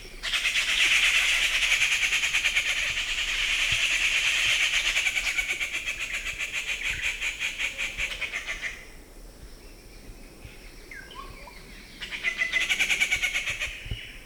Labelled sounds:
Rufous Treepie (Dendrocitta vagabunda)
- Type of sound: call
- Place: Porora, India
- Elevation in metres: 50
- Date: 2023-04-21 18:40
- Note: 3 or 4 individuals, actively vocalising from a well-wooded area